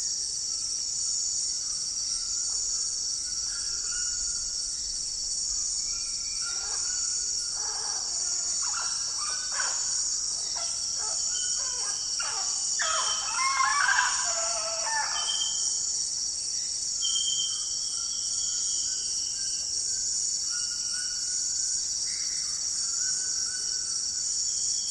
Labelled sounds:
Southern Mealy Amazon (Amazona farinosa)